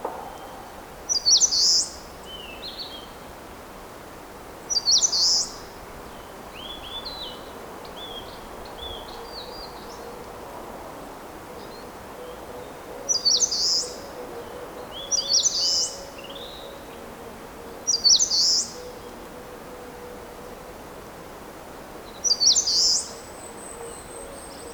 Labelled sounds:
Eastern Crowned Warbler (Phylloscopus coronatus)
- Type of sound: call